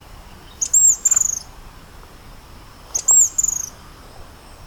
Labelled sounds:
Ashy-headed Tyrannulet (Phyllomyias cinereiceps)
- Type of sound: song
- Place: Mashpi Road, Pichincha, Ecuador
- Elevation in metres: 1200
- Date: 2011-06-15 10:00
- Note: Natural vocalization; two consecutive songs from canopy